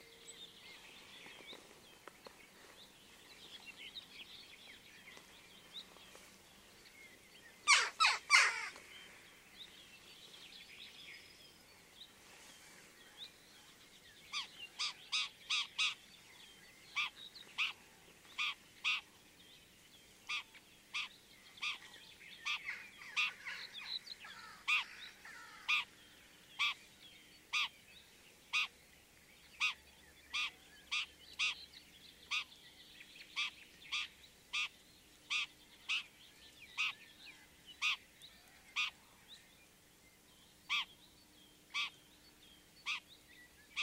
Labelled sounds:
Red-backed Shrike (Lanius collurio)
- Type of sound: alarm call, call, imitation, song
- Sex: male
- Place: Grystaviken, Enköping, Uppsala län, Sweden
- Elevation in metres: 0
- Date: 2020-05-29 07:44
- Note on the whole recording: The bird singing was single, but an other male and a female bird were nearby, seemingly a couple. At 57:04 the female from that couple shows up, and upset calls and excited song and behavour was produced by the songster. Adultery or just curiosity on part of the female? ;) Mimics a range of species including Hippolais icterina, Sylvia curruca and Troglodytes troglodytes. I'll add timed references to these when XC442025 gives accurate results. At present the accuracy in this long recordings is ±10s, so not useful here. Edited version of a 3 hour 21 min long recording, with long passages of silence removed, conveniently eliminating loud bursts of song from Sylvia communis and Motacilla alba, so the overall volume could be increased. Despite this there are passages of silence. The bird can be heard singing loudly 17:51.6-18:56.4, 20:29.8-21:45.6, 25:20.0-26:48.1, 35:46.2-37:08.8, 38:07.7-41:35.9, 47:38.6-51:57.2, 05:36.7-05:47.8, 57:17.1-58:24.5, 11:29.5-13:06.0, 13:09.3-14:04.8 and more distantly 29:25.5-31:41.3, 33:57.1-35:12.6. A mix of calls and song is heard 42:22.8-45:12.5, 00:30.4-04:09.1, 55:35.4-56:30.4, 06:28.5-10:28.8